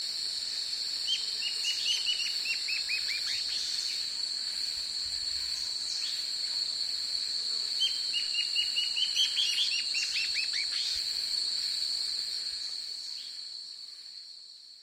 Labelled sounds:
Guianan Warbling Antbird (Hypocnemis cantator)
- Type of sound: song
- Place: Saül, French Guiana
- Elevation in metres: 220
- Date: 2017-08-25 17:00